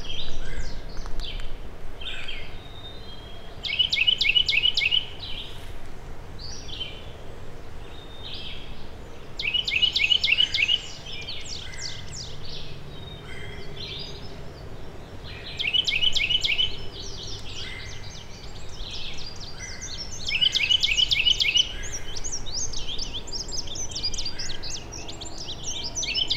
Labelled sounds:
Carolina Wren (Thryothorus ludovicianus)
- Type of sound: song